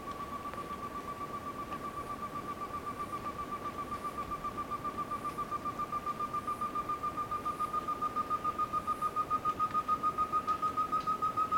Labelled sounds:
Schwartz's Antthrush (Chamaeza turdina)
- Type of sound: song